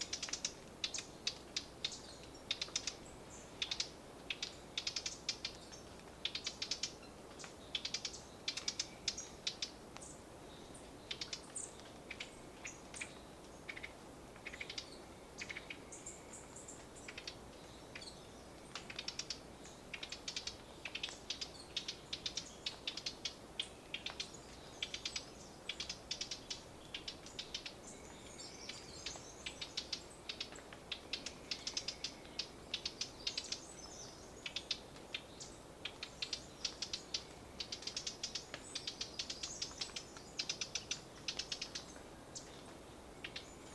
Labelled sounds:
Grey-breasted Wood Wren (Henicorhina leucophrys)